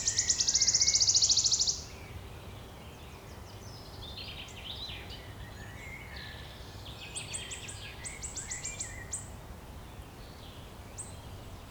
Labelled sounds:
Wood Warbler (Phylloscopus sibilatrix)
- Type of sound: song